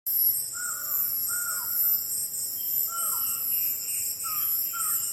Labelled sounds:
Buckley's Forest Falcon (Micrastur buckleyi)
- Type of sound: alarm call
- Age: adult
- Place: Riberalta (near Progreso), Vaca Diez, Departamento del Beni, Bolivia
- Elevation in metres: 140
- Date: 2022-12-31 09:30